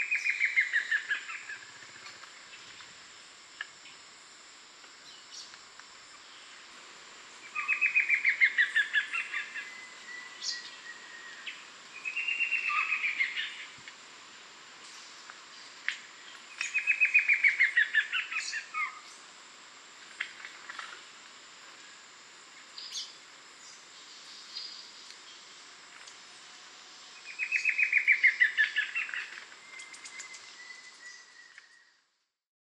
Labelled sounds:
Todd's Antwren (Herpsilochmus stictocephalus)
- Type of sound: song